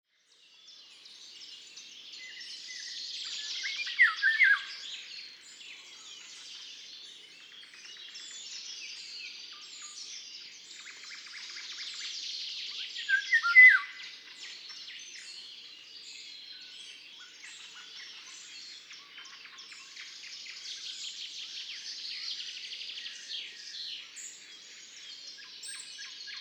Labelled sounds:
Eurasian Golden Oriole (Oriolus oriolus)
- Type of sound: song
- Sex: male
- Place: Biebrza National Park, Poland
- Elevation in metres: 110
- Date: 2016-05-11 04:11